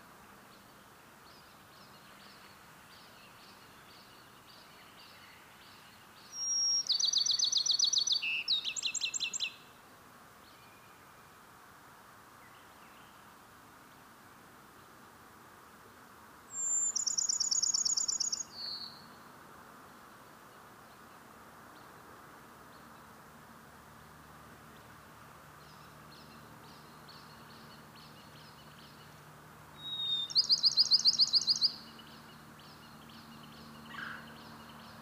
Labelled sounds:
Bachman's Sparrow (Peucaea aestivalis)
- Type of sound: song